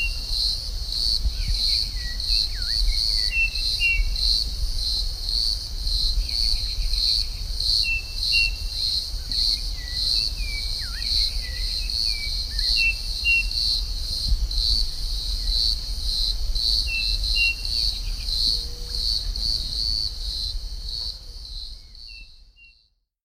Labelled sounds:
Striped Cuckoo (Tapera naevia)
- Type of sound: song